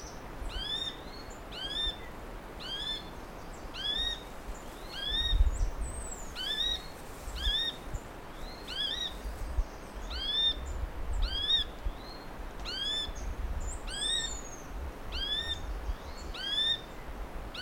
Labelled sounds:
Rufous Spinetail (Synallaxis unirufa)
- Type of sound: song